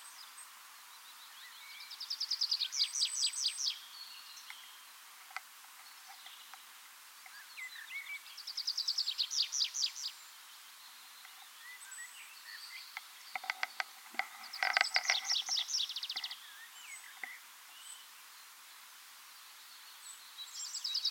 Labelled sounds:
Tree Pipit (Anthus trivialis)
- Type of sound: song